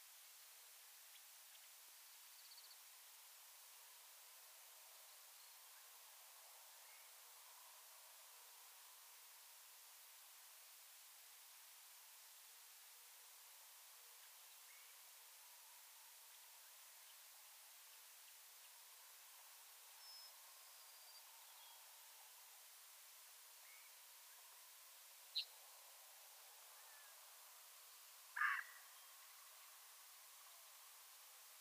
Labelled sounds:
Cassin's Sparrow (Peucaea cassinii)
- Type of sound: song